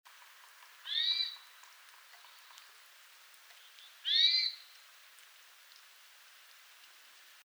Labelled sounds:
Hermit Thrush (Catharus guttatus)
- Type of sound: call
- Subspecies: guttatus
- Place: Luyben Mainline Access Road, Liard Highway, British Columbia, Canada
- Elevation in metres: 500
- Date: 2014-06-15 14:59
- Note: Individual No 2 recorded here today; the nasal, whiny call